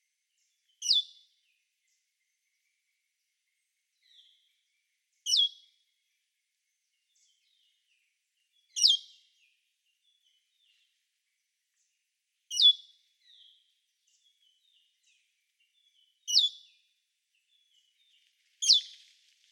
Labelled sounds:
White-chinned Thrush (Turdus aurantius)
- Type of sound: call
- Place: Ecclesdown Rd, Jamaica
- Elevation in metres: 300
- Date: 2016-03-10 14:00